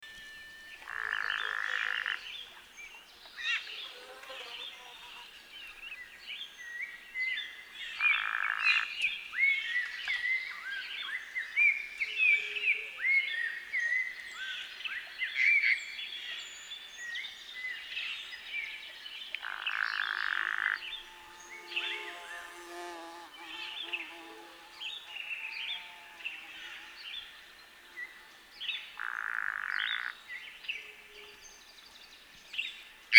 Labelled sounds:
Green Jay (Cyanocorax luxuosus)
- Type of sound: call
- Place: Cerro La Bufa, San Sebastián del Oeste, Jalisco, Mexico
- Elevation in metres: 2500
- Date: 2015-05-26 08:30
- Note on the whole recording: natural vocalization; two call types (including rattle call) from an adult that was part of a small flock of this species moving at mid-height through tall pine-oak forest. This is from a bird that was part of the same flock as in XC265469, but a different individual